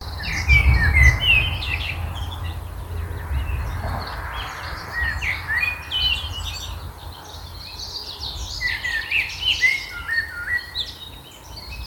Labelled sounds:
Common Blackbird (Turdus merula)
- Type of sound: song
- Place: Osijek, Općina Osijek, Osječko-baranjska županija, Croatia
- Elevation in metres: 90
- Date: 2021-04-01 17:00